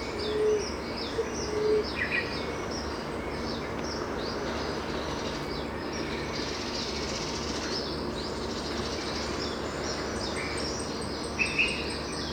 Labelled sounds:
Common Emerald Dove (Chalcophaps indica)
- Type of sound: song